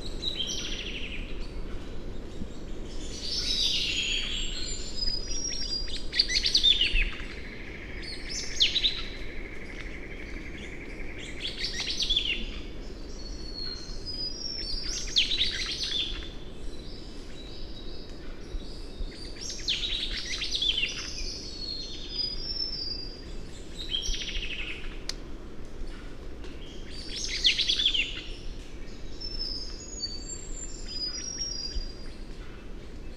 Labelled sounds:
Bridled Honeyeater (Bolemoreus frenatus)
- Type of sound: song